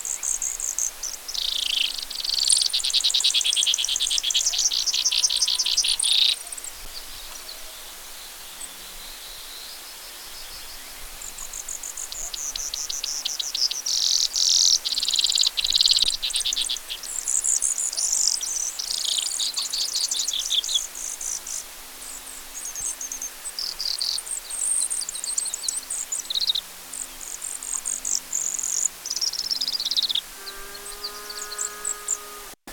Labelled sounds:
Brewer's Sparrow (Spizella breweri)
- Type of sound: song